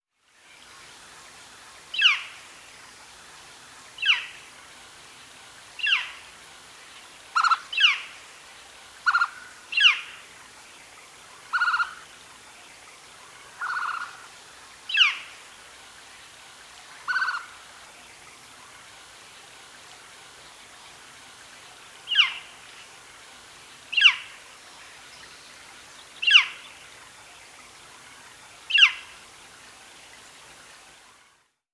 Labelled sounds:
Northern Flicker (Colaptes auratus)
- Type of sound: call
- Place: Corral Canyon Trail, Campo, San Diego County, California, United States
- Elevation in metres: 950
- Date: 2023-06-30 06:06
- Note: pair, two different calls